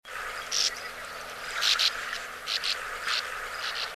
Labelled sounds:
Sand Martin (Riparia riparia)
- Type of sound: call
- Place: Bensalem Township (near Delanco), Burlington County, New Jersey, United States
- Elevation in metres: 0
- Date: 2012-05-23 10:30